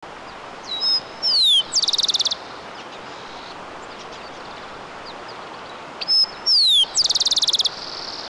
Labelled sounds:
Rufous-collared Sparrow (Zonotrichia capensis)
- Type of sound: song
- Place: Tambomachay - near Cusco city, Peru
- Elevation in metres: 3725
- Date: 2008-02-15 10:00
- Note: Thrill with 10+ syllables